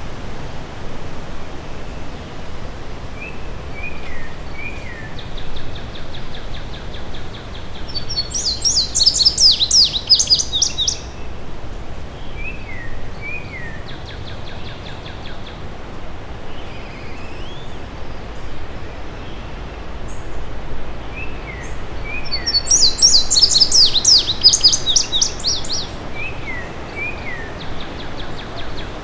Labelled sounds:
Indigo Bunting (Passerina cyanea)
- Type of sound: song